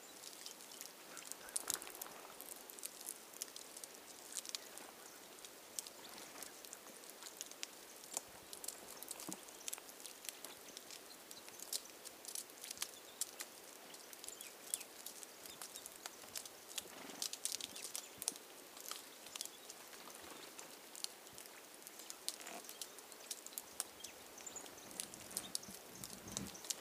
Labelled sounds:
Red Crossbill (Loxia curvirostra)
- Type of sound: flight call